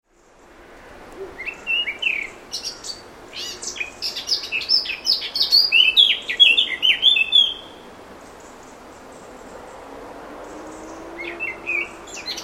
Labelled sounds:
Eurasian Blackcap (Sylvia atricapilla)
- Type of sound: song
- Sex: male
- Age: adult
- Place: Campos das Patiñas, San Miguel de Deiro, Vilanova, Pontevedra, Galicia, Spain
- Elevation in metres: 10
- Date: 2021-08-15 08:30